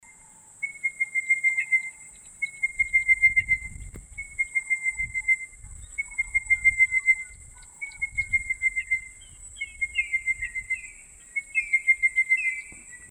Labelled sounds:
Orange-breasted Bushshrike (Chlorophoneus sulfureopectus)
- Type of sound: song
- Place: Drotsky's Cabins, Shakawe, Ngamiland North, North West, Botswana
- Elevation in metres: 1000
- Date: 2013-11-08 16:30